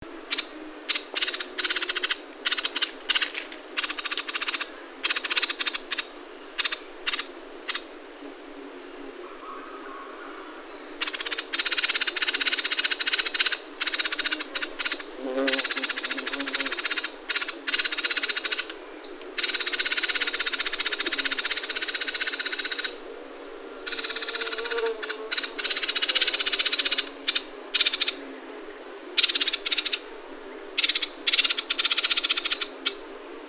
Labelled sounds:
Dark-fronted Babbler (Dumetia atriceps)
- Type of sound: call
- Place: Netravali WLS, South Goa, Goa, India
- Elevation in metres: 200
- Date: 2009-05-08 06:30